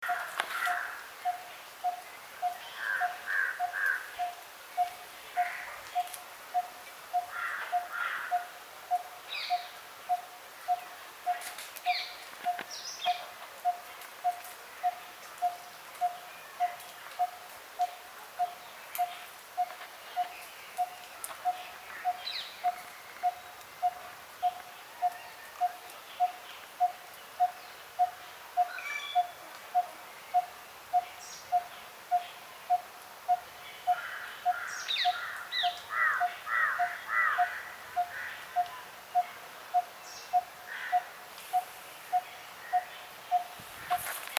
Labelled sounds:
Coppersmith Barbet (Psilopogon haemacephalus)
- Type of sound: call
- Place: Jarar, Agra, Uttar Pradesh, India
- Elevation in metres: 160
- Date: 2018-01-22 11:30
- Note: Single bird calling near Chambal Safari Lodge outdoor dining area